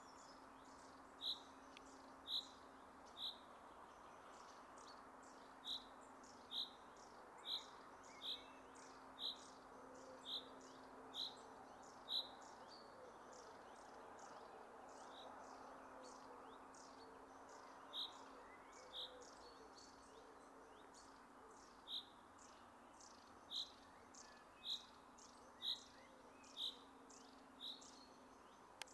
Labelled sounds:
Common Chaffinch (Fringilla coelebs)
- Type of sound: call
- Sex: male
- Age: adult
- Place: Gmina Warta (near Tomisławice), Powiat sieradzki, Łódzkie, Poland
- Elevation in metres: 120
- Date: 2022-04-23 17:06
- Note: Tascam DR-05X